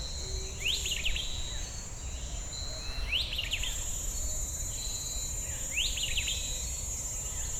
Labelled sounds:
Streaked Flycatcher (Myiodynastes maculatus)
- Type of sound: dawn song
- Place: Altos del Centinela, Los Altos de Cerro Azul, Panama
- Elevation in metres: 850
- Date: 2011-05-17